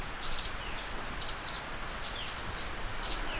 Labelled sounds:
Spot-winged Antbird (Myrmelastes leucostigma)
- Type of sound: call
- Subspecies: subplumbeus
- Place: Track to west from Via Nuevo Paraiso, in directon of river and Shaime. Barrio San Juan. Nangaritza, Zamora Chinchipe, Ecuador
- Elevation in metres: 950
- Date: 2020-02-01 16:32